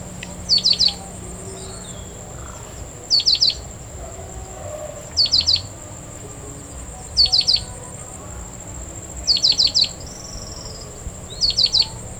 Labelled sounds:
Yellow-bellied Prinia (Prinia flaviventris)
- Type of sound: call
- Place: North 24 Parganas (near Badai), Presidency Division, West Bengal, India
- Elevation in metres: 0
- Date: 2023-03-30 17:30